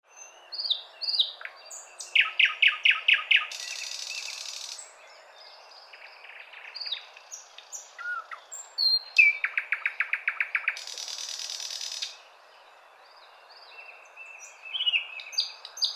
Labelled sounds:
Thrush Nightingale (Luscinia luscinia)
- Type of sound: song
- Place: Vistula River, Warsaw, Poland
- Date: 2009-05-30 19:10